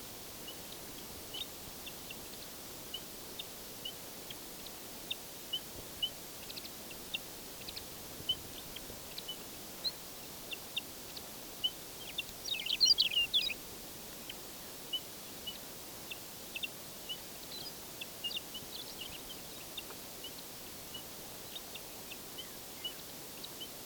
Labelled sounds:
Thick-billed Longspur (Rhynchophanes mccownii)